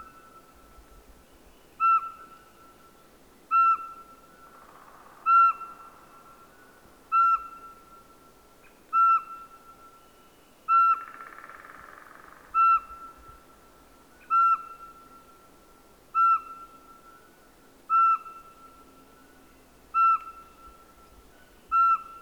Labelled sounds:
Eurasian Pygmy Owl (Glaucidium passerinum)
- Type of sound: song